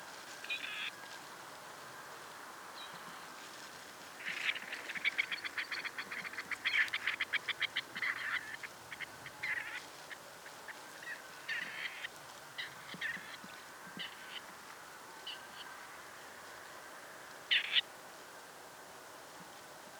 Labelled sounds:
Grey Partridge (Perdix perdix)
- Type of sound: alarm call, call, flight call
- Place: Buc, Yvelines, Île-de-France, France
- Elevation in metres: 150
- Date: 2018-08-23 06:00